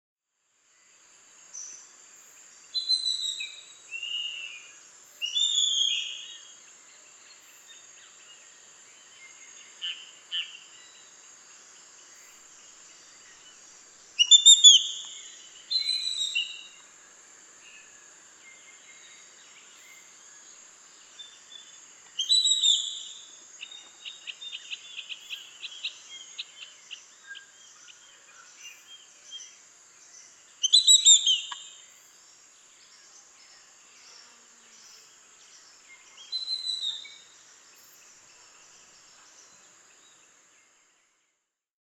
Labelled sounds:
Rufous Crab Hawk (Buteogallus aequinoctialis)
- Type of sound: call
- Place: Weg naar Zee, Paramaribo, Suriname
- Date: 2016-03-14